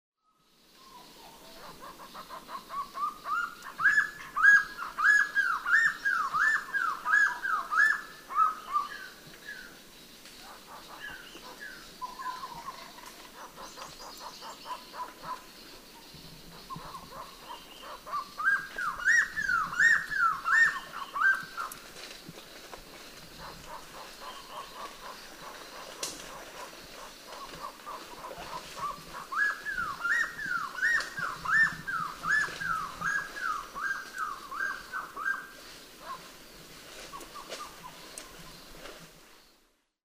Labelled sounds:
Brown Mesite (Mesitornis unicolor)
- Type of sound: song
- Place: Ranomafana National Park, Fianarantsoa, Madagascar
- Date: 2012-10-21 15:00